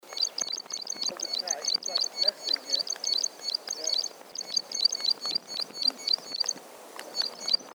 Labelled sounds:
Plain Prinia (Prinia inornata)
- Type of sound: call
- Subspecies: extensicauda
- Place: Jin Tang Lake, Xiangshan District, Hsinchu City, Taiwan
- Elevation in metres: 0
- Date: 2014-05-08 17:49